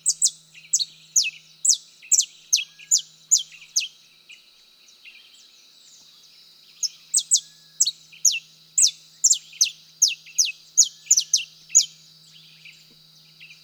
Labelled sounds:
Saffron Finch (Sicalis flaveola)
- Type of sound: canto